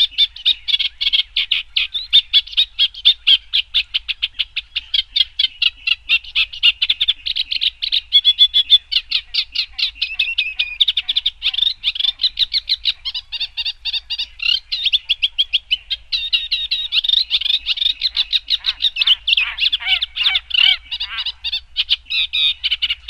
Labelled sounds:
Eurasian Reed Warbler (Acrocephalus scirpaceus)
- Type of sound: song